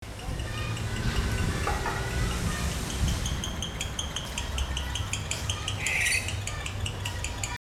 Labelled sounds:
Western Barn Owl (Tyto alba)
- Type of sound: call
- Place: Monjarás, Marcovia, Honduras
- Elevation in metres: 35
- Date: 2012-04-21